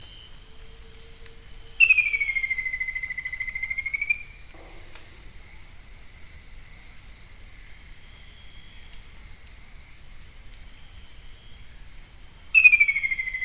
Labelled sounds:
Rufous-capped Antthrush (Formicarius colma)